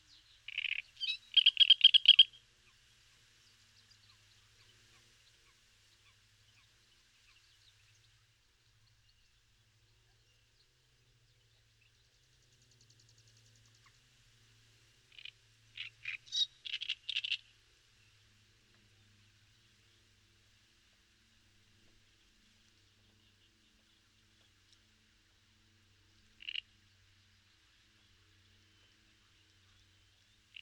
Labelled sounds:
Great Reed Warbler (Acrocephalus arundinaceus)
- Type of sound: song
- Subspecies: arundinaceus
- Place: House of Nature (near Lattes), Hérault, Occitanie, France
- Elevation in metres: 0
- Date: 2019-05-16 12:30